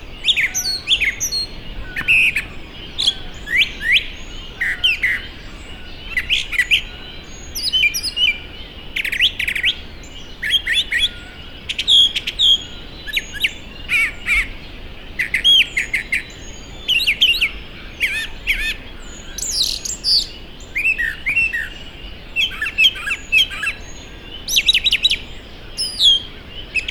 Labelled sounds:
Brown Thrasher (Toxostoma rufum)
- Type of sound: song